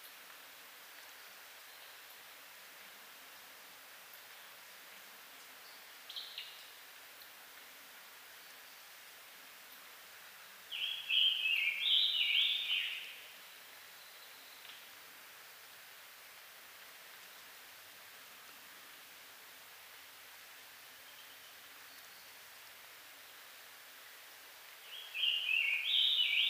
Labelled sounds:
Scarlet Tanager (Piranga olivacea)